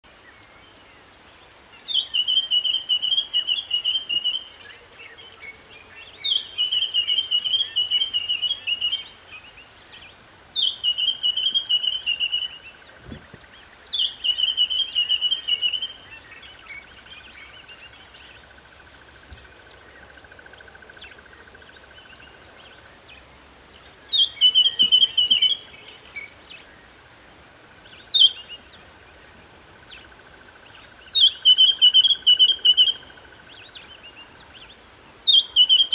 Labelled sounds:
White-browed Scrub Robin (Cercotrichas leucophrys)
- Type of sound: song
- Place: Mtubatuba (near Saint Lucia), North Uthungulu, KwaZulu-Natal, South Africa
- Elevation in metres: 20
- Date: 2017-10-24 06:50